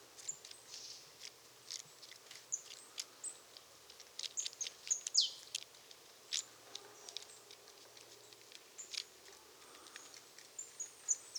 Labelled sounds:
Marsh Tit (Poecile palustris)
- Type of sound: call, flight call
- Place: Gambaiseuil, Yvelines, Île-de-France, France
- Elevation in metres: 150
- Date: 2019-12-28 09:00